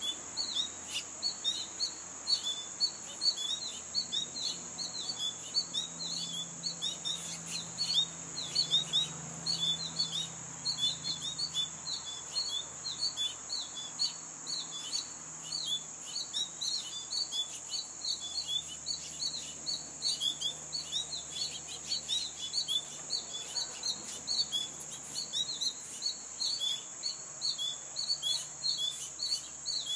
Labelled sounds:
American Goldfinch (Spinus tristis)
- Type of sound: begging call